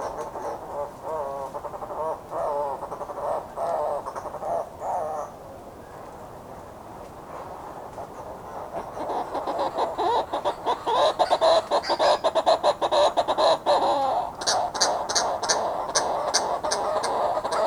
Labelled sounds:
Broad-billed Prion (Pachyptila vittata)